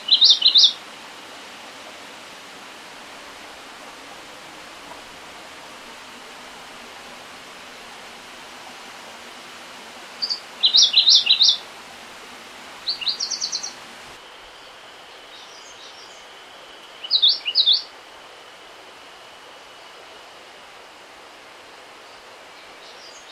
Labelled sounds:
Alström's Warbler (Phylloscopus soror)
- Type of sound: song